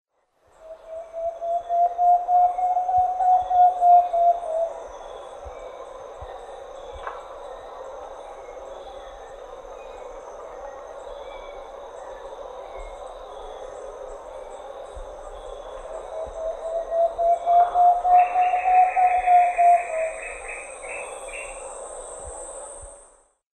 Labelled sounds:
Plain-backed Antpitta (Grallaria haplonota)
- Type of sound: song
- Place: Palmichal area, Carabobo 600 -, Venezuela
- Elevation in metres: 1400
- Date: 1995-06-04 10:45